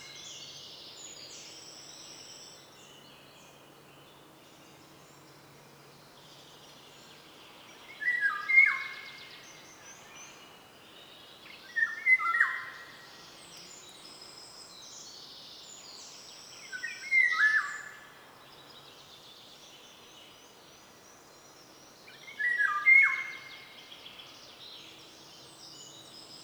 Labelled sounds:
Eurasian Golden Oriole (Oriolus oriolus)
- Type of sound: song